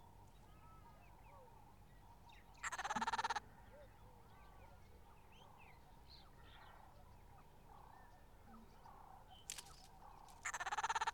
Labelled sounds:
Green Wood Hoopoe (Phoeniculus purpureus)